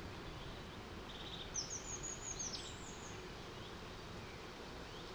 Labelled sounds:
European Crested Tit (Lophophanes cristatus)
- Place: Kiesgrube Tettnanger Wald Tettnang Bodenseekreis FN, Baden-Württemberg, Germany
- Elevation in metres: 420
- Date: 2023-05-18 12:00